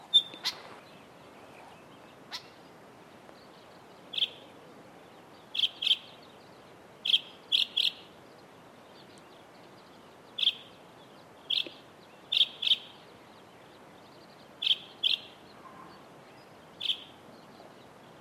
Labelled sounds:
Familiar Chat (Oenanthe familiaris)
- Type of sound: call
- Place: Central Karoo DC, Central Karoo DC, Western Cape, South Africa
- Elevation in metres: 950
- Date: 2018-10-19 06:00
- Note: Bird seen and heard during the dawn chorus at the farm outbuilding in springtime